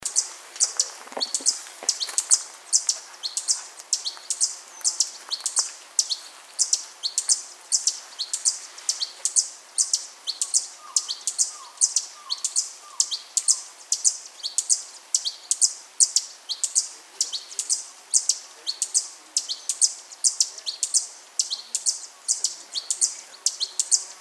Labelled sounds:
Mexican Violetear (Colibri thalassinus)
- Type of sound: song
- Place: Cerro San Felipe, Oaxaca, Mexico
- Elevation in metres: 2900
- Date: 2015-01-27 11:00
- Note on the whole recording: Natural song from a bird perched about 5m up along Salvia-lined gully amid pine-dougfir forest